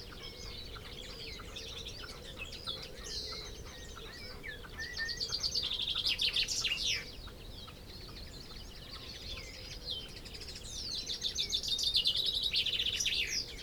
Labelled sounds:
Common Chaffinch (Fringilla coelebs)
- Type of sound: song